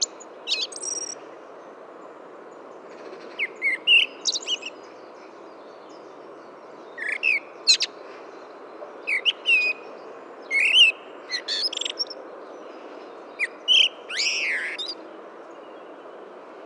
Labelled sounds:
Common Blackbird (Turdus merula)
- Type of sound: song